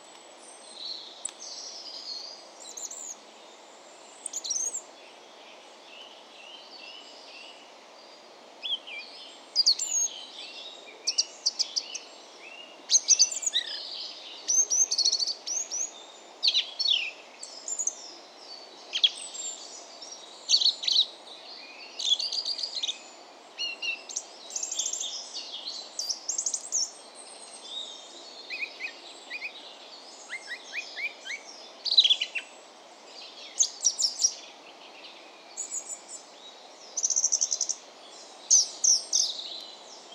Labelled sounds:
Song Thrush (Turdus philomelos)
- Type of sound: song